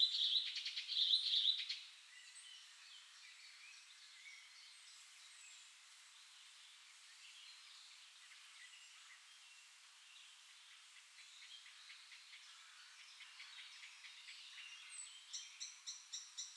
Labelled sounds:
Icterine Warbler (Hippolais icterina)
- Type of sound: song